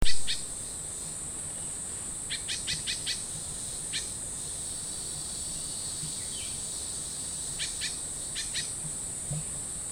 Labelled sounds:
Little Spiderhunter (Arachnothera longirostra)
- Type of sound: call
- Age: adult
- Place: Paletwa, Mindat, Chin State, Myanmar
- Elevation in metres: 20
- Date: 2012-11-13 15:00